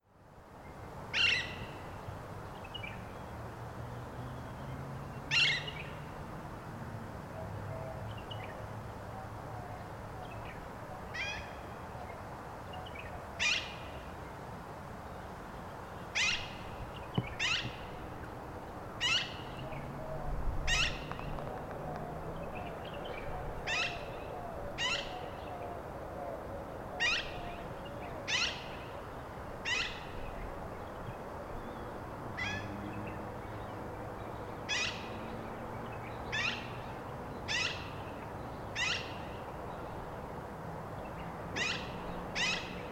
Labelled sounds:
Alexandrine Parakeet (Psittacula eupatria)
- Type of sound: call
- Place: Mushreef Palace Gardens, United Arab Emirates
- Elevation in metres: 10
- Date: 2020-01-16 17:00